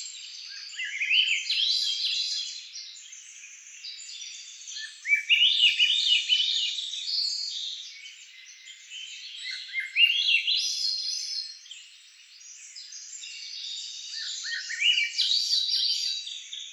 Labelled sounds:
Swainson's Thrush (Catharus ustulatus)
- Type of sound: song